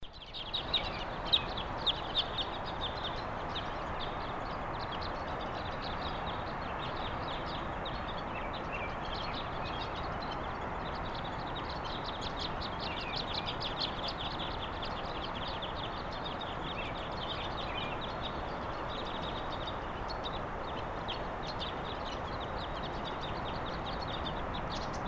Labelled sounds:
Red Crossbill (Loxia curvirostra)
- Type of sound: call
- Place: Zortman, Blaine County, Montana, United States
- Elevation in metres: 1400
- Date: 2016-04-09 10:22